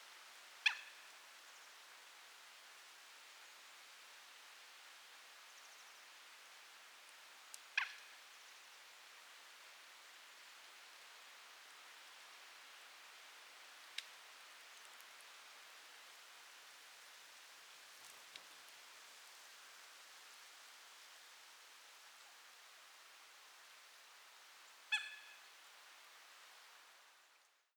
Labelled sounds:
Mandarin Duck (Aix galericulata)
- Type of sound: call
- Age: adult
- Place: Brzeg, powiat brzeski, Opolskie, Poland
- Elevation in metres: 140
- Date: 2021-01-16 9:50
- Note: Modifications: hpf 12dB 2000Hz. ZOOM H1n